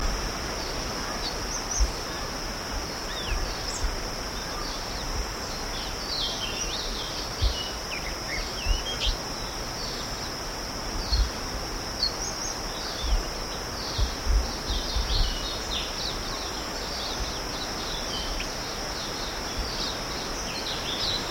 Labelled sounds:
Ashy-bellied White-eye (Zosterops citrinella)
- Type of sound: song
- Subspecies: citrinella
- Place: Timor Barat, Kupang, not far from airport, Indonesia
- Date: 1999-04-20